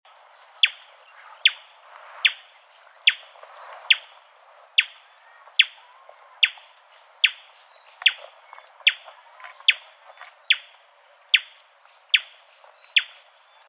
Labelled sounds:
Grey Wren-Warbler (Calamonastes simplex)
- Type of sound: song
- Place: Marigat-Kabarnet Rd., Kenya
- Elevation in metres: 1300
- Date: 2014-11-09 10:45